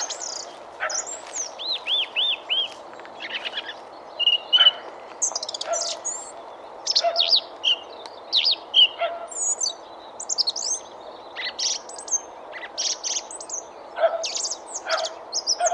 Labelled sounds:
Song Thrush (Turdus philomelos)